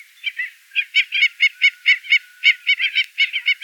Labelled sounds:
Black-necked Stilt (Himantopus mexicanus)
- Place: Lampa (near Batuco), Chacabuco, Región Metropolitana, Chile
- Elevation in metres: 480
- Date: 2023-02-23 08:30